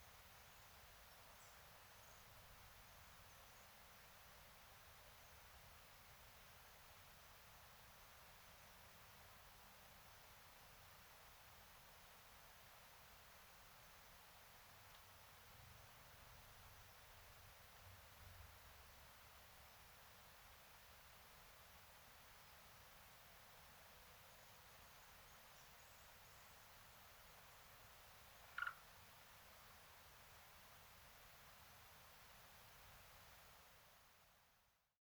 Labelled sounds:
White-rumped Swift (Apus caffer)